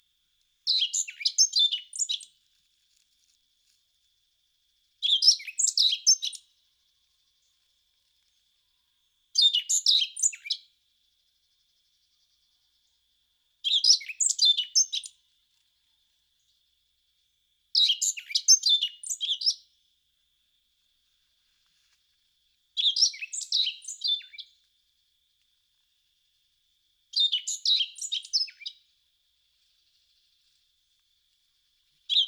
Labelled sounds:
Orange-billed Nightingale-Thrush (Catharus aurantiirostris)
- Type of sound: song
- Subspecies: melpomene
- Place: San Agustín Etla, Oaxaca, Mexico
- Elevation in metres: 1800
- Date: 2020-07-19 09:30